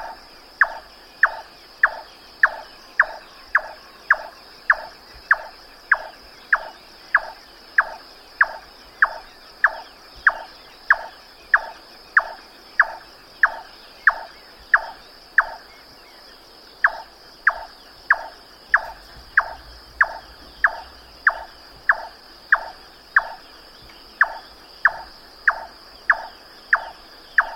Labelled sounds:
Large-tailed Nightjar (Caprimulgus macrurus)
- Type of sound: song